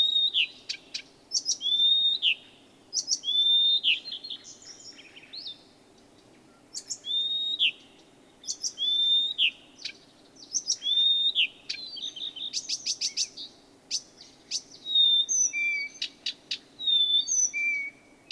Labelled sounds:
Blyth's Reed Warbler (Acrocephalus dumetorum)